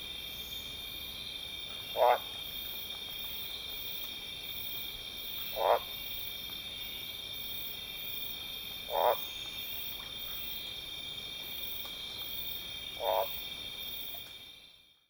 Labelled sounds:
Northern Barred Frog (Mixophyes schevilli)
- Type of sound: advertisement call